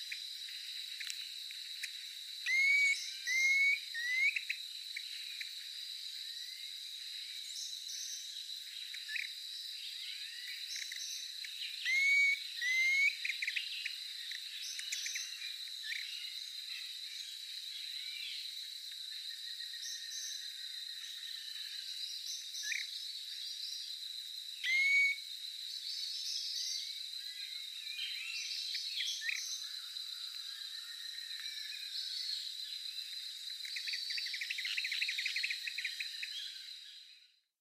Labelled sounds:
Planalto Tyrannulet (Phyllomyias fasciatus)